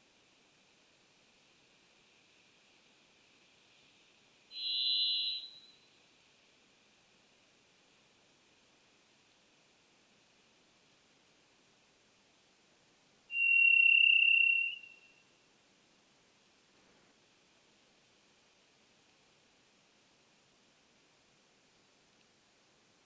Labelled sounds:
Varied Thrush (Ixoreus naevius)
- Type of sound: song